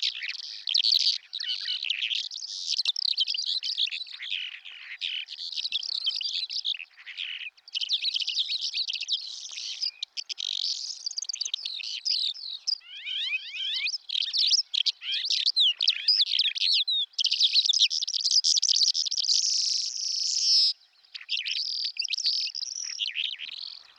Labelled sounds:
Calandra Lark (Melanocorypha calandra)